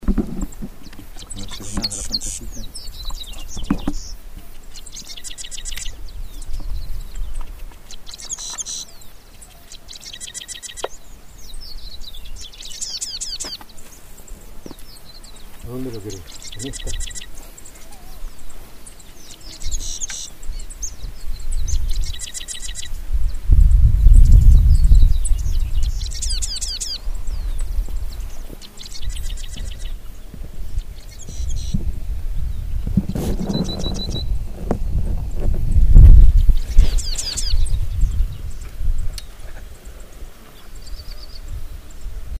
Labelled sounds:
Grass Wren (Cistothorus platensis)
- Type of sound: song
- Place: Saladillo-Meridiano Road, Buenos Aires, Argentina
- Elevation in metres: 40
- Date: 2011-12-31